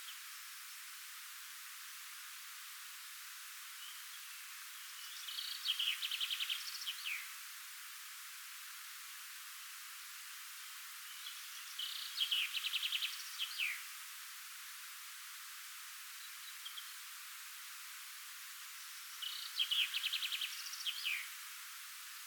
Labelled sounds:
Common Chaffinch (Fringilla coelebs)
- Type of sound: song